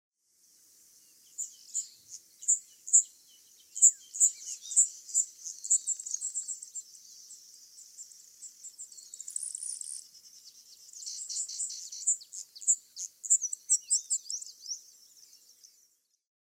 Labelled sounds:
Yellow Bishop (Euplectes capensis)
- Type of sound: song
- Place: Paarl Mountain area, Paarl, Western Cape, South Africa
- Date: 2017-09-17 09:00